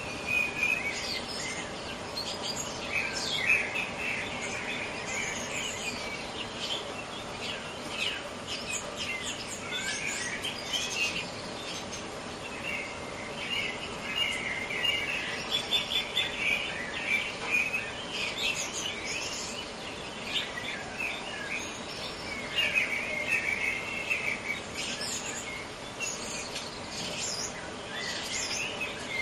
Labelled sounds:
Song Thrush (Turdus philomelos)
- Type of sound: song